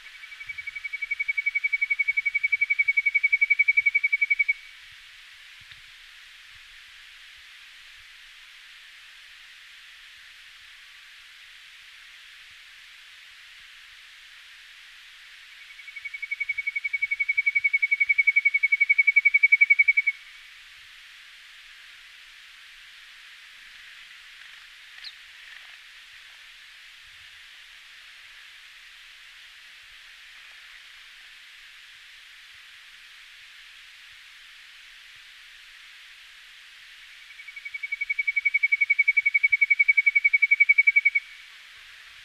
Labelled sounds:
Darwin's Nothura (Nothura darwinii)
- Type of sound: song